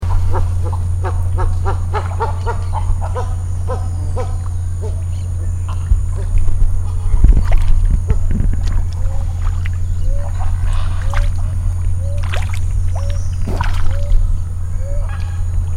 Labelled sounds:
Rufescent Tiger Heron (Tigrisoma lineatum)
- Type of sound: song
- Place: Lagoa da Confusão, Tocantins, Brazil
- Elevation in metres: 180
- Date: 2010-05-01 08:30